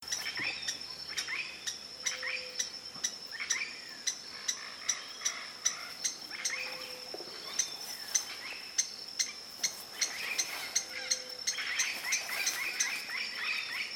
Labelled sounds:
Helmeted Pygmy Tyrant (Lophotriccus galeatus)
- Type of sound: call
- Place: Porto Franco, Maranhão Ecopousada Brasil, Brazil
- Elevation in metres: 280
- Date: 2022-12-07 6:54